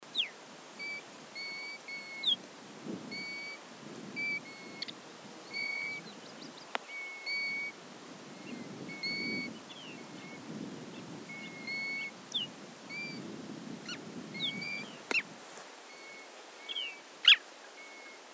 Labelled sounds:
Long-tailed Jaeger (Stercorarius longicaudus)
- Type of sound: alarm call
- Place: Sorsele, Västerbottens län, Sweden
- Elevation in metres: 850
- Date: 2015-07-08 15:00